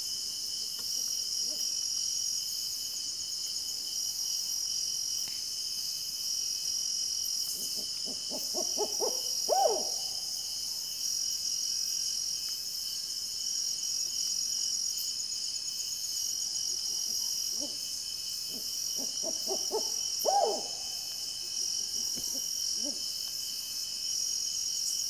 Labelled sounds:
Black-banded Owl (Strix huhula)
- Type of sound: duet